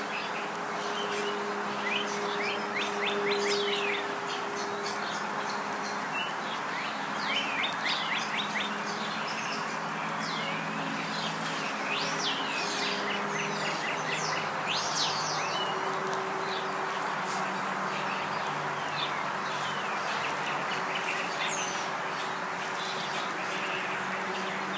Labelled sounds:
Northern Cardinal (Cardinalis cardinalis)
- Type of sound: song